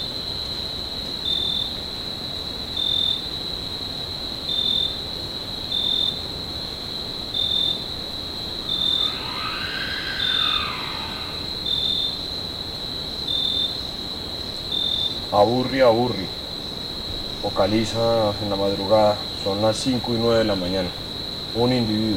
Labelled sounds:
Wattled Guan (Aburria aburri)
- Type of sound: song